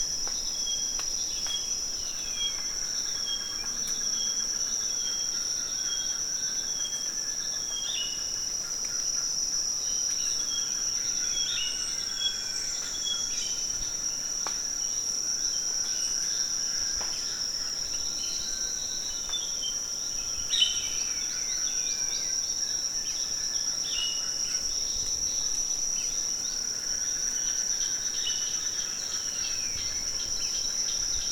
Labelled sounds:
West African Batis (Batis occulta)
- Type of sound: call
- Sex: male
- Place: Djomo, Bayanga, Sangha-Mbare, Central African Republic
- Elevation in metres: 380
- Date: 2021-02-14 07:00